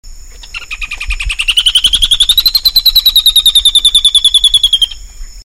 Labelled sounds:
Point-tailed Palmcreeper (Berlepschia rikeri)
- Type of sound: song
- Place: Tafelberg, Kappel savannah, Suriname
- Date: 2005-03-23